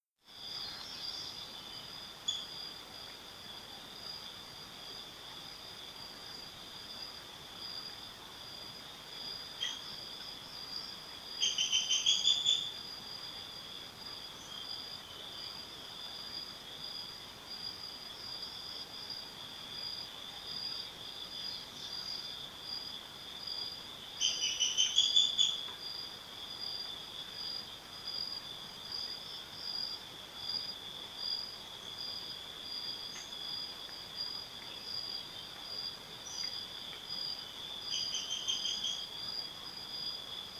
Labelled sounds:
Scale-crested Pygmy Tyrant (Lophotriccus pileatus)
- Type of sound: song
- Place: Santa María, Boyacá, Colombia
- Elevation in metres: 1000
- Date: 2017-05-07 07:12